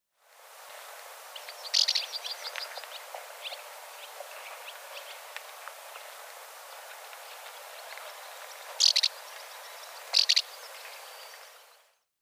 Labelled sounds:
Common House Martin (Delichon urbicum)
- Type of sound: flight call
- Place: Gmina Milejczyce (near Lubiejki), Hajnówka County, Podlaskie Voivodeship, Poland
- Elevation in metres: 170
- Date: 2011-07-27 12:30